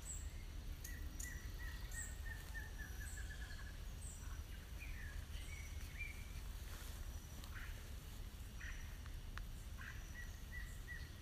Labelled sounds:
Plain Antvireo (Dysithamnus mentalis)
- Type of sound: song